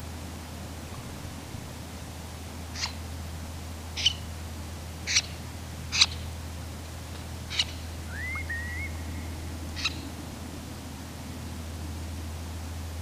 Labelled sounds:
Common Snipe (Gallinago gallinago)
- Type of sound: nocturnal flight call
- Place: Ireland (near Ballyvoge), Cork, County Cork, Ireland
- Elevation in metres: 50
- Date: 2021-08-23 03:00